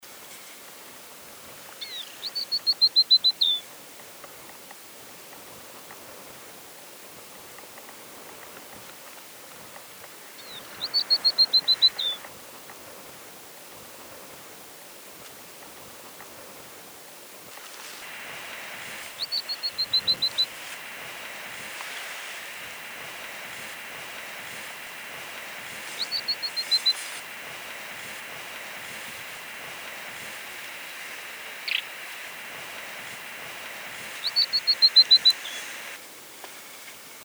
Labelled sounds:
Asian Desert Warbler (Curruca nana)
- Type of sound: song
- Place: Sevrei, Umnugovi, Mongolia
- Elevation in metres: 1300
- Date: 2019-05-28 08:34